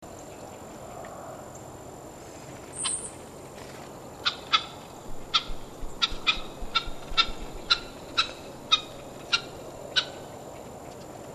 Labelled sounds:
Golden-fronted Woodpecker (Melanerpes aurifrons)
- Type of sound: call
- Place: NABA Park, Texas, United States
- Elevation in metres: 30
- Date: 2005-12-15